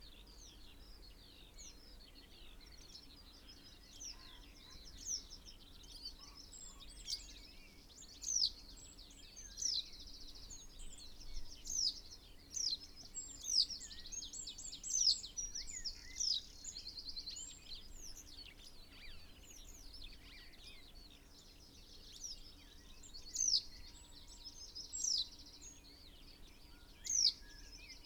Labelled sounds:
Western Yellow Wagtail (Motacilla flava)
- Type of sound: call, flight call, song
- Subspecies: flavissima
- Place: Ryedale District (near Helperthorpe), North Yorkshire, England, United Kingdom
- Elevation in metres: 80
- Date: 2010-04-26 06:44